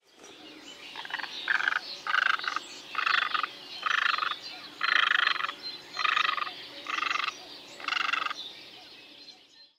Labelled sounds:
Great Egret (Ardea alba)
- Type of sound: flight call
- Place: Saint-Martin-le-Mault, Haute-Vienne, Nouvelle-Aquitaine, France
- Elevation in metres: 220
- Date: 2021-05-20 05:51